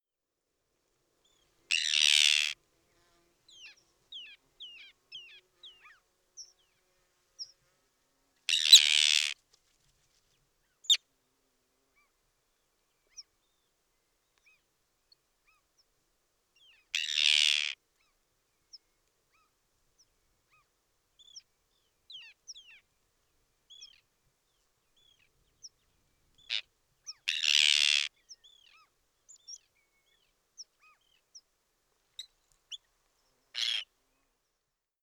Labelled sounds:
Arctic Tern (Sterna paradisaea)
- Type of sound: alarm call, call
- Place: Falkvåltjänarna, Storsjö, Härjedalen, Sweden
- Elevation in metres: 900
- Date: 2021-07-17 10:18
- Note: Recorded: Recording remarks: The nature of kek sound is uncertain but is classified as being a part of the anger call which, according to NatureGuides (2020), is a staccato kek-kek-kek. NatureGuides (2020) describes the sound as being used primarily in dive attacks on humans and mammals. The sound recorded here was uttered by a perched tern. However, the classification is primarily based on the observation that the terns were clearly agitated. General observations: Alpine moor with minor bogs, close to a mountain lake. Two adult terns perched on stones, call as recordist comes close. Temperature: 18°C/64.4 °F. Southerly wind, light breeze. Other distinguishable species: Classification and rendering: NatureGuides, 2020, Birds of Western Palearctic, AppStore; Constantine (2013), The Sound Approach to Birding. Recording equipment: Dodotronic Hi-sound Stereo AOL Parabolic Microphone, Sony PCM-A10 Recorder